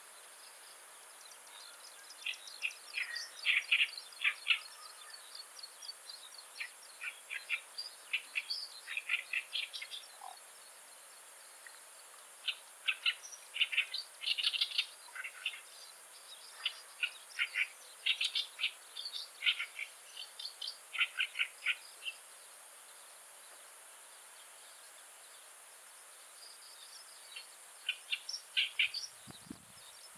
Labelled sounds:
Oriental Reed Warbler (Acrocephalus orientalis)
- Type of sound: song